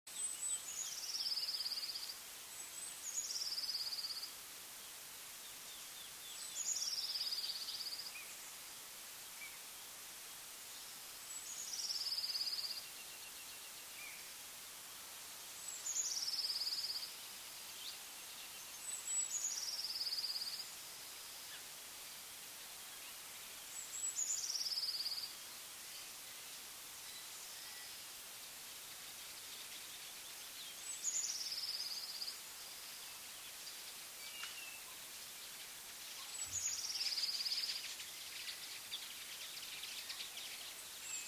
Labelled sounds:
Eurasian Blue Tit (Cyanistes caeruleus)
- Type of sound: song
- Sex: male
- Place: arroyo algarbe, hinojos, huelva, andalucía, Spain
- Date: 2016-01-26
- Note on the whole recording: Grabado en un bosquete de árboles hornamentales que pertenecía a un hotel rural que fracasó y ahora están asilvestrados. Cerca hay un olivar y un trigal divididos por un arroyo jalonado de zarzas y algunos álamos